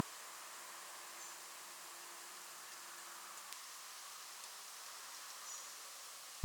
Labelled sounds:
European Robin (Erithacus rubecula)
- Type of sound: flight call
- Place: Maarn, Utrechtse Heuvelrug, Utrecht, Netherlands
- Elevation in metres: 10
- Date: 2018-05-14 01:00